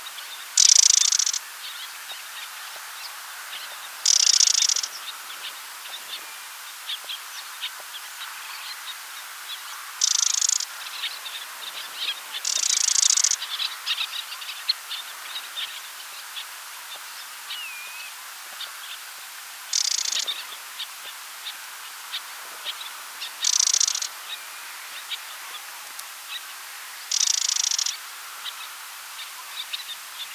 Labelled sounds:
Spectacled Warbler (Curruca conspicillata)
- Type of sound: call
- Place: Saintes-Maries-de-la-Mer, Bouches-du-Rhône, Provence-Alpes-Côte d'Azur, France
- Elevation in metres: 0
- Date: 2017-05-26 20:00